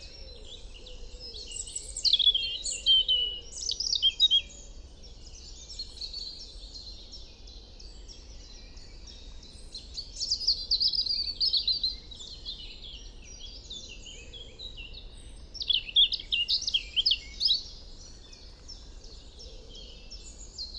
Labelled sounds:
European Robin (Erithacus rubecula)
- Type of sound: song